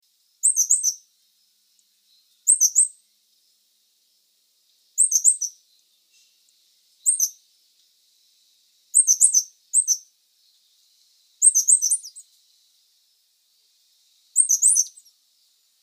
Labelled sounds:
Bicolored Conebill (Conirostrum bicolor)
- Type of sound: call
- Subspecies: bicolor
- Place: Morrocoy NP, Venezuela
- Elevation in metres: 10
- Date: 2009-02-24